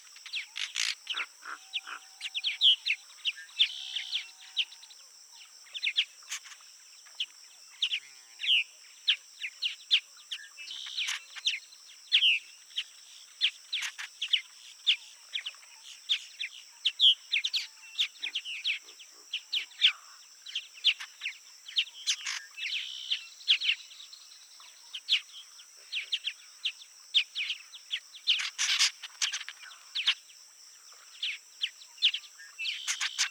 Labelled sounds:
Purple Martin (Progne subis)
- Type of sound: call